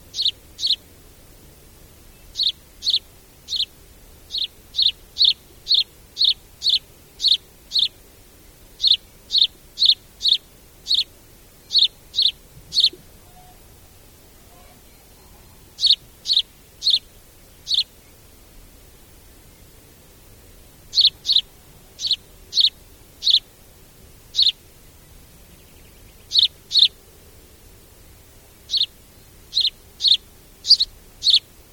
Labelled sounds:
House Sparrow (Passer domesticus)